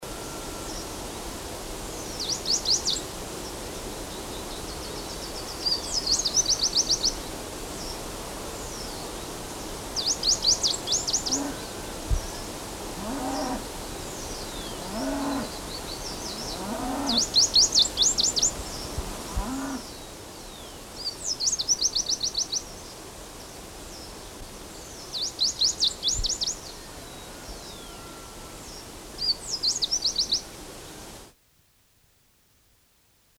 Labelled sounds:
Yellow-headed Brushfinch (Atlapetes flaviceps)
- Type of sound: song
- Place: Finca Yerbabuenal (sobre Toche), canon del rio Toche, Tolima, Colombia
- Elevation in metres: 2400
- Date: 1998-06-24 06:20